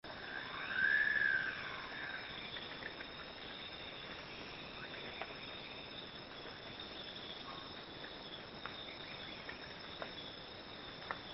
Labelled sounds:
Wattled Guan (Aburria aburri)
- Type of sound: call
- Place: Mashpi Lodge - Quito, Pichincha, Ecuador
- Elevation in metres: 850
- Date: 2019-11-01 05:30